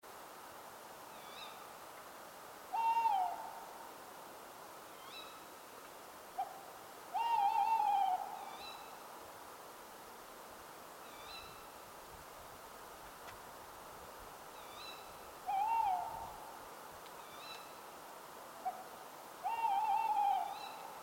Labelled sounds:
Tawny Owl (Strix aluco)
- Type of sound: call
- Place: Enschede, Enschede, Overijssel, Netherlands
- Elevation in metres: 60
- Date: 2014-02-04 19:30